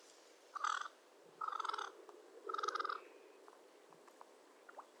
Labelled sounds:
Chinese Pond Heron (Ardeola bacchus)
- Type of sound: alarm call, flight call
- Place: Mai Po Nature Reserve, New Territories, Hong Kong, China
- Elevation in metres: 5
- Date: 2021-11-26 11:30
- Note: Bird flushed. 8dB NR, 24dB HP 400Hz